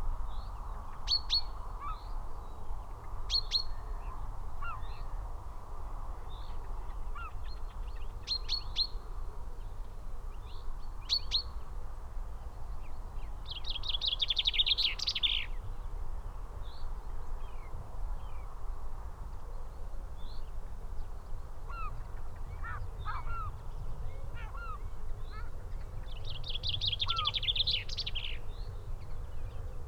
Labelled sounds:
Common Chaffinch (Fringilla coelebs)